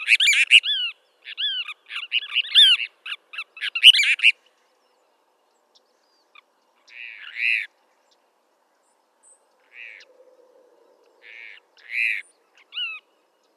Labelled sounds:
Cassin's Kingbird (Tyrannus vociferans)